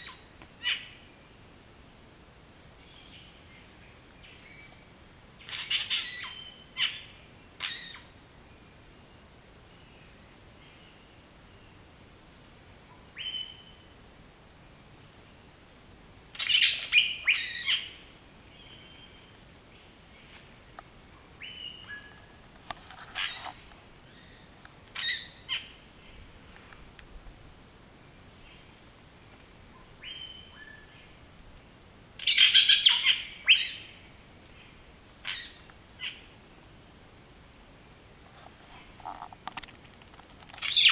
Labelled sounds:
Tooth-billed Bowerbird (Scenopoeetes dentirostris)
- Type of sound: song